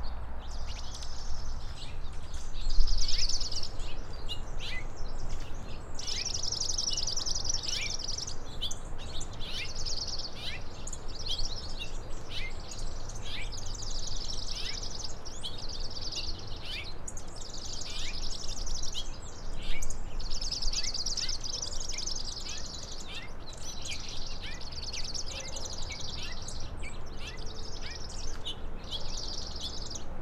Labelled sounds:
Dark-eyed Junco (Junco hyemalis)